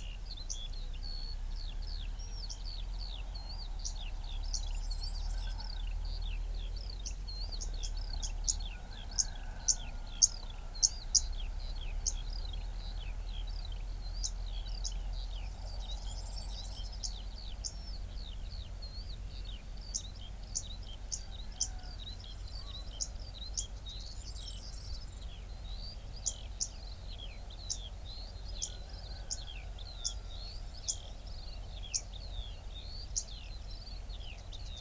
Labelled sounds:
Corn Bunting (Emberiza calandra)